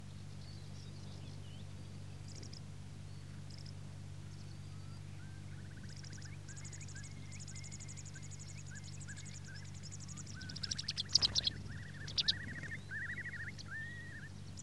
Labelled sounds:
White Wagtail (Motacilla alba)
- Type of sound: flight call
- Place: Ballyvoge, Cork, County Cork, Ireland
- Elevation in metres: 50
- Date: 2022-07-09 07:30